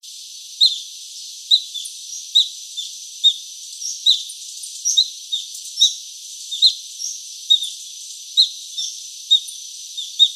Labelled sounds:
Violet-fronted Brilliant (Heliodoxa leadbeateri)
- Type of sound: song
- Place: Zamora, Zamora, Zamora-Chinchipe, Ecuador
- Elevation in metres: 950
- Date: 2015-01-03 16:30